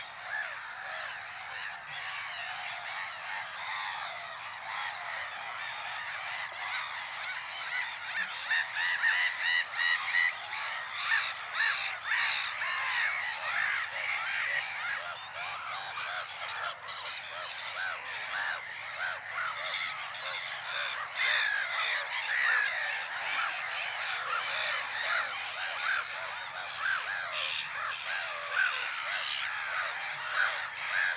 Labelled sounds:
Black-headed Gull (Chroicocephalus ridibundus)